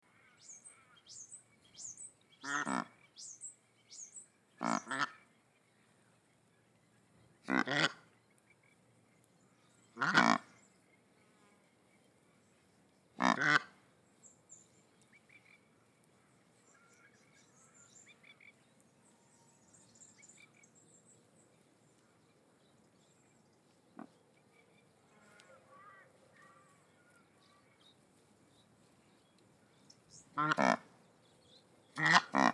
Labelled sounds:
Cape Barren Goose (Cereopsis novaehollandiae)
- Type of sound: call
- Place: Phillip Island (near Newhaven), Bass Coast Shire, Victoria, Australia
- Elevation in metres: 0
- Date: 2020-11-02 08:30
- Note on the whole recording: Two adults